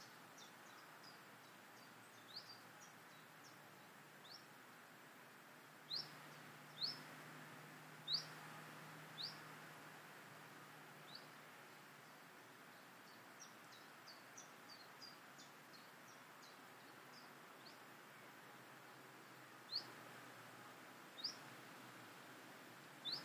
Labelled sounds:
Common Chiffchaff (Phylloscopus collybita)